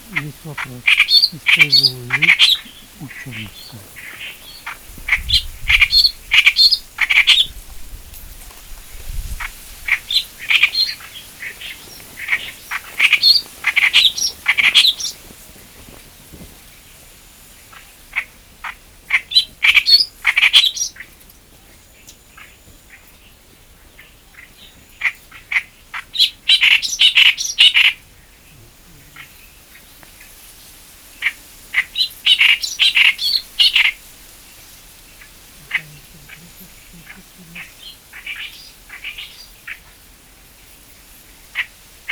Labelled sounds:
Clamorous Reed Warbler (Acrocephalus stentoreus)
- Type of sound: song